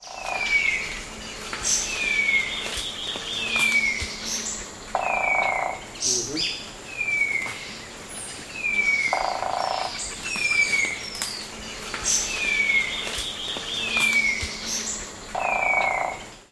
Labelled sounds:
Slaty-capped Shrike-Vireo (Vireolanius leucotis)
- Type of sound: song
- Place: Rio Grande forest reserve, Bolívar, Venezuela
- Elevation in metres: 160
- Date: 2015-02-07 00:00